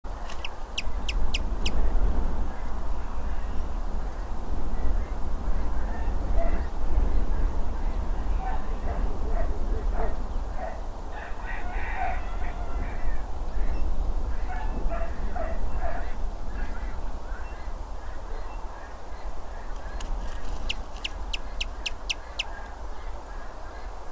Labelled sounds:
Black-winged Kite (Elanus caeruleus)
- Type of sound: call, flight call
- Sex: female, male
- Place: espartinas, sevilla, andalucía, Spain
- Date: 2017-01-07